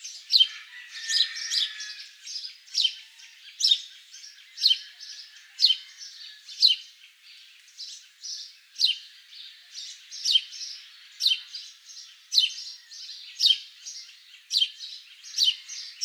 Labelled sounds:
House Sparrow (Passer domesticus)
- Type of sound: call